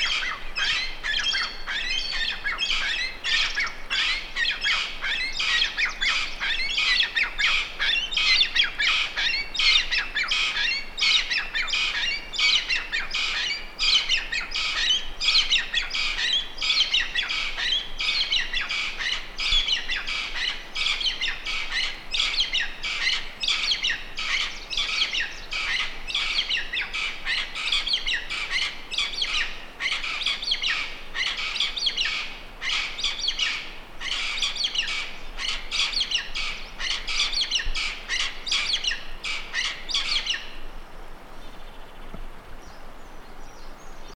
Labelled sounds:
Verreaux's Monal-Partridge (Tetraophasis obscurus)
- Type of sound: song